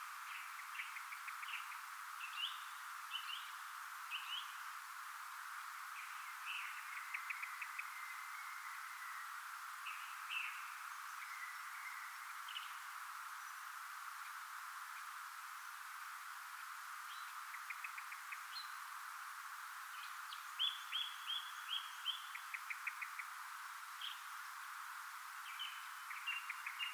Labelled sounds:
Song Thrush (Turdus philomelos)
- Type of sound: song